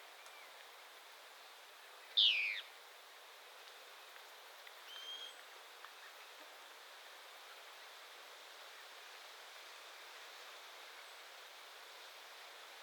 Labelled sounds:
Plain-crested Elaenia (Elaenia cristata)
- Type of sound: call
- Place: South of Palermo, Bolivia
- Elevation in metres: 190
- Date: 2021-05-13 09:27